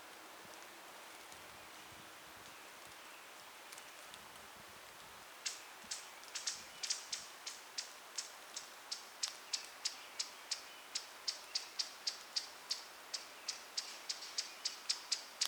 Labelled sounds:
Pale Thrush (Turdus pallidus)